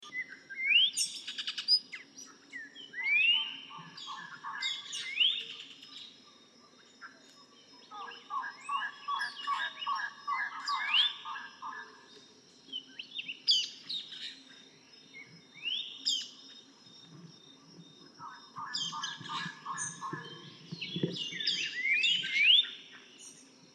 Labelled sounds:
Cinnamon-bellied Saltator (Saltator grandis)
- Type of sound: call, duet, song
- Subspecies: vigorsii
- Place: Tecuitata (pueblo), Nayarit, Mexico
- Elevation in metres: 500
- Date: 2019-04-28 06:33
- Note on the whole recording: some duet elements of whistled song by one bird and higher chatter by the other